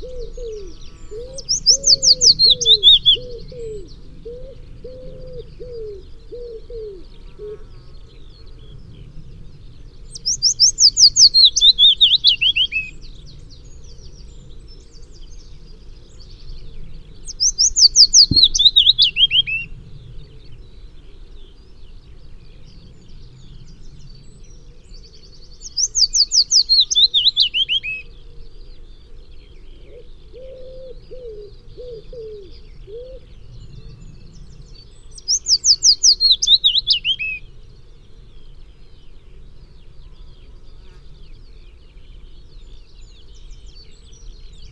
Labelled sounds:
Willow Warbler (Phylloscopus trochilus)
- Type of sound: song